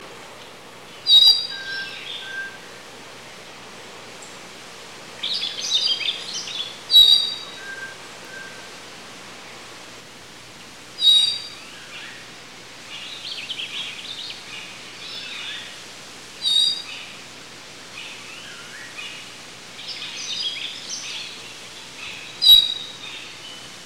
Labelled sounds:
Brown-backed Solitaire (Myadestes occidentalis)
- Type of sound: call
- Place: Rancho El Cielo, Tamaulipas, Mexico
- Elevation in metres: 1000
- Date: 2000-06-04 14:00
- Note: ID certainty 100%. (Archiv. tape 103 side B track 19 seq. A)